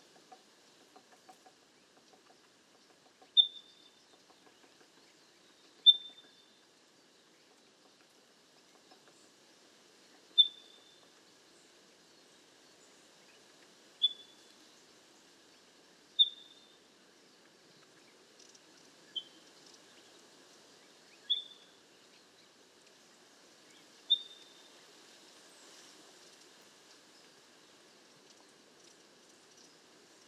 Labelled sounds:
Abert's Towhee (Melozone aberti)
- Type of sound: call